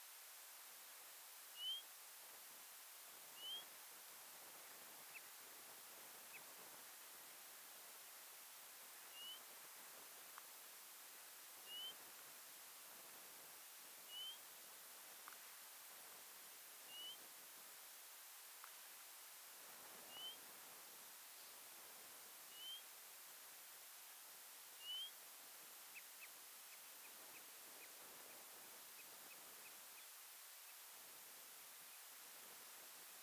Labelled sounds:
Bar-tailed Lark (Ammomanes cinctura)
- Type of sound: call